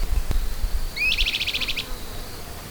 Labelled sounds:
Bran-colored Flycatcher (Myiophobus fasciatus)
- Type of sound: song
- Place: Sede campestre da ADUFG, Hidrolândia, Goiás, Brazil
- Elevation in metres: 750
- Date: 2023-06-24 6:02
- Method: in the hand